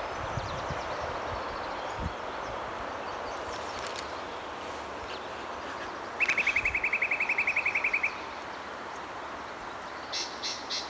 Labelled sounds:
Yellow-breasted Chat (Icteria virens)
- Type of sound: song